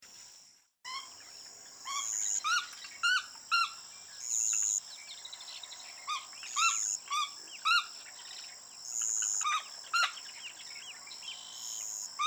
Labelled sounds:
Sora (Porzana carolina)
- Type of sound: call
- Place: Orlando Wetlands, Christmas, Orange County, Florida, United States
- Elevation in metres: 0
- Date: 2014-04-27 08:51